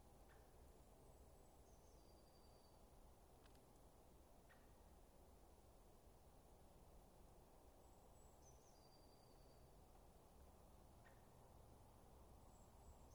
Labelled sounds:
White-backed Woodpecker (Dendrocopos leucotos)